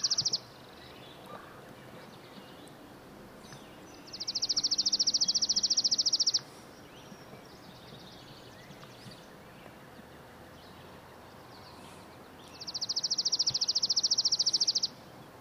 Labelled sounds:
Chipping Sparrow (Spizella passerina)
- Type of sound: song